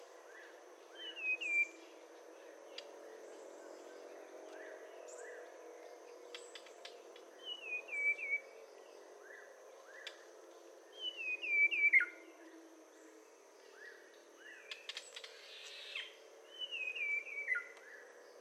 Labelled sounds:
White-vented Shama (Copsychus niger)
- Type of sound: call, song
- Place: Zigzag Road, Palawan, MIMAROPA, Philippines
- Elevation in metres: 30
- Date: 2016-05-10 08:00